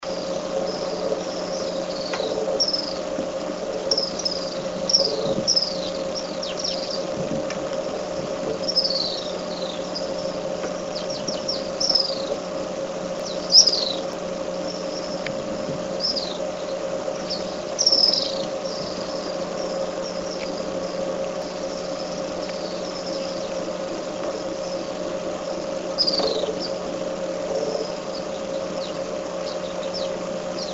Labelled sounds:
Little Swift (Apus affinis)
- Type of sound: call
- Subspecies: affinis
- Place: Treetops Lodge, Aberdares National Park, Kenya
- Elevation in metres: 2100
- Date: 1997-08-18
- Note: Several birds coming in to roost, video grab